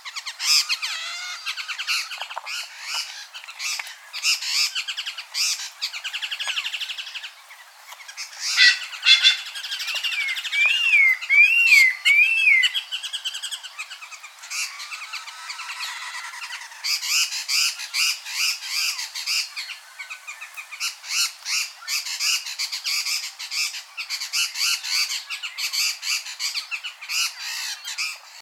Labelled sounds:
Chinese Babax (Pterorhinus lanceolatus)